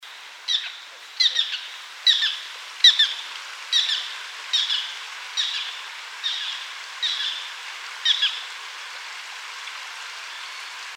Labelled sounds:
Eared Quetzal (Euptilotis neoxenus)
- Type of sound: call
- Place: Cerro Cinco Millas, near Madera, Chihuahua, Mexico
- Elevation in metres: 2300
- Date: 2013-08-10 07:56
- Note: in flight high overhead; RPB; 1st recording of seven at this location